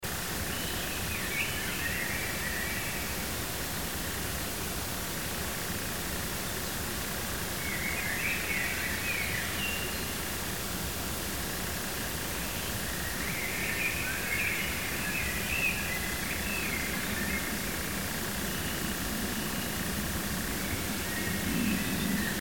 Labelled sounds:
European Nightjar (Caprimulgus europaeus)
- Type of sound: song
- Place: Tärnan, Uppland, Sweden
- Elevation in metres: 50
- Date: 2008-06-16 2:15